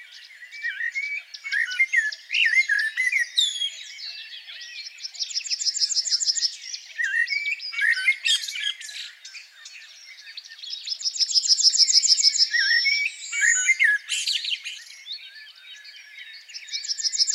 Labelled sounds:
Yellowhammer (Emberiza citrinella)
- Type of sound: song